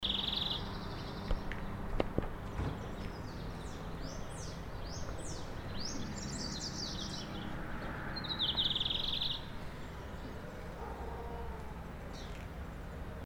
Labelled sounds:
Blue-and-yellow Tanager (Rauenia bonariensis)
- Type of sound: song
- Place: General Guemes, Salta, Argentina
- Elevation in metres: 1200
- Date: 2012-02-12 07:00